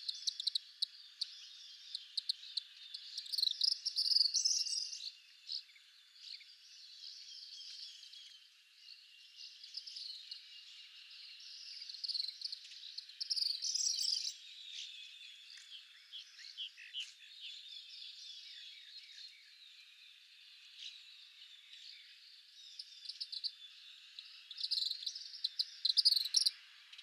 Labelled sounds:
Tropical Kingbird (Tyrannus melancholicus)
- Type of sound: dawn song